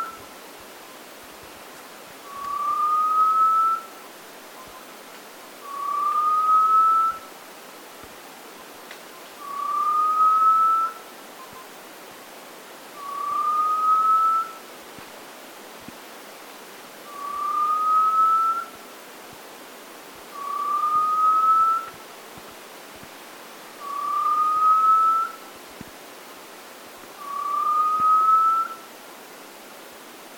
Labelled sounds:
Chestnut-breasted Partridge (Arborophila mandellii)
- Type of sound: song